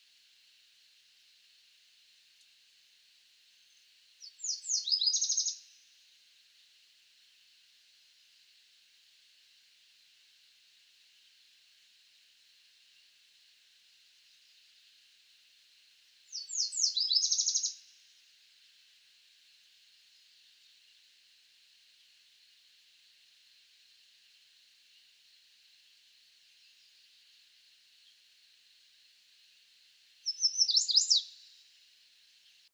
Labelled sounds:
American Yellow Warbler (Setophaga aestiva)
- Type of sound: song